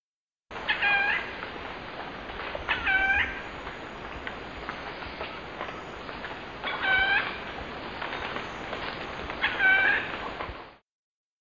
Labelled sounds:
Ruddy Foliage-gleaner (Clibanornis rubiginosus)
- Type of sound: song
- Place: BDFFP, Amazonas state, Brazil
- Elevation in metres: 110